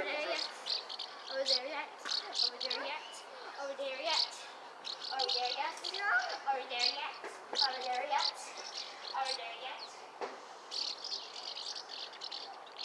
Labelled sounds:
Common House Martin (Delichon urbicum)
- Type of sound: flight call